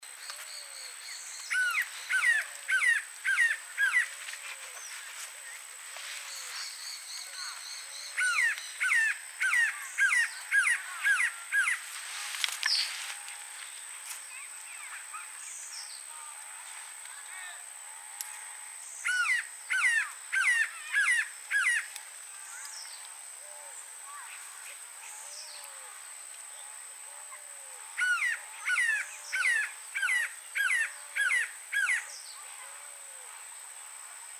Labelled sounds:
Black-crested Antshrike (Sakesphorus canadensis)
- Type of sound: call
- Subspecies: loretoyacuensis
- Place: Padrecocha, Rio Nanay, Loreto, Peru
- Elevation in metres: 80
- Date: 2013-12-24 16:30
- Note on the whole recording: Caws in response to playback from a male in a patch of mangrove-like scrub (presently not very flooded) just over a low open patch of ground from main Rio Nanay. Tugged tail downward with each call, perched 2-4m up. Outermost rectrices seemed to be missing. No female nearby. Had been singing before recording, but only called once I started recording. Sounds from town of Padrecocha in background